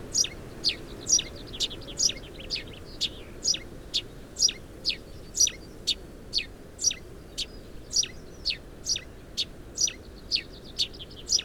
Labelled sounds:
Eurasian Tree Sparrow (Passer montanus)
- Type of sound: song